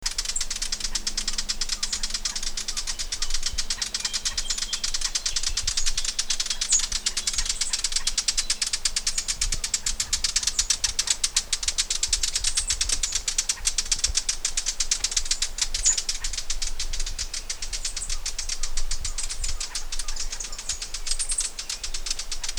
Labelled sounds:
Grey-breasted Wood Wren (Henicorhina leucophrys)
- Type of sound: call
- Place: Fuentes Georginas, Quetzaltenango, Guatemala
- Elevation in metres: 2300
- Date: 1991-04-11 07:15
- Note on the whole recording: Small party